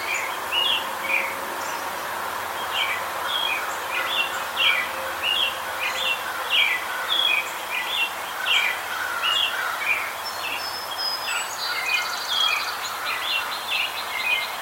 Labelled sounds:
Song Sparrow (Melospiza melodia)
- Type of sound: song